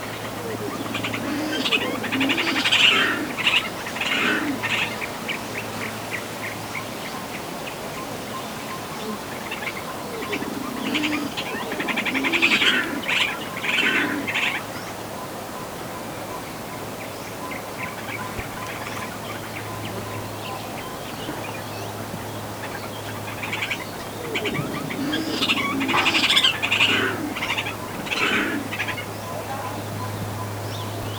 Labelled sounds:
Black Crake (Zapornia flavirostra)